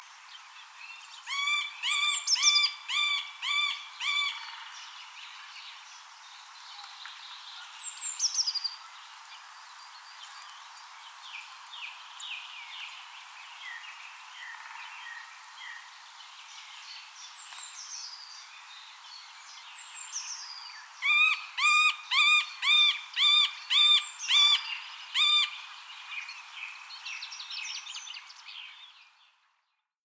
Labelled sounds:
Middle Spotted Woodpecker (Dendrocoptes medius)
- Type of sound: song
- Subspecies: medius
- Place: Corcelles-Cormondrèche, Boudry, Canton of Neuchâtel, Switzerland
- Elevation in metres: 700
- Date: 2014-03-09 11:30
- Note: Deciduous broadleaf forest with lots of old tall oak trees (Quercus robur)